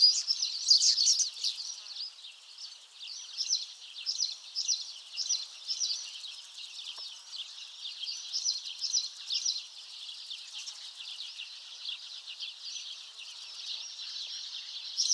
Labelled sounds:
Spanish Sparrow (Passer hispaniolensis)
- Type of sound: alarm call, call, repetitive whistled sound, song
- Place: Aljarafe (near Aznalcázar), Sevilla, Andalucía, Spain
- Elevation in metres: 30
- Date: 2018-05-27 11:00